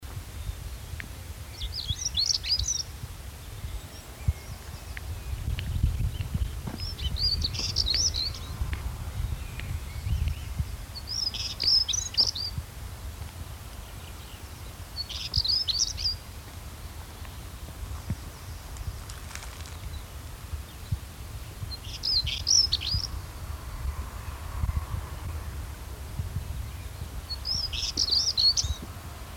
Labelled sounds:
European Stonechat (Saxicola rubicola)
- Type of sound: song
- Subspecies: rubicola
- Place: 2 km ESE Deleitosa, Sierra de las Villuercas, Extremadura, Spain
- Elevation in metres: 630
- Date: 2014-04-05 19:00
- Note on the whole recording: On wire at edge of field